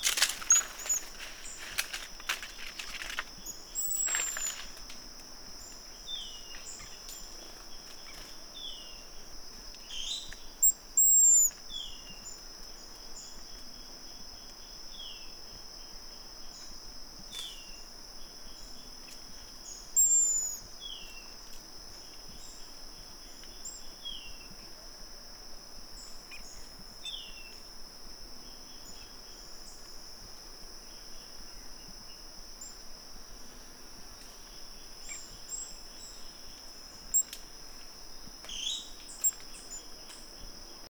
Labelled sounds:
Scarlet-breasted Fruiteater (Pipreola frontalis)
- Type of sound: call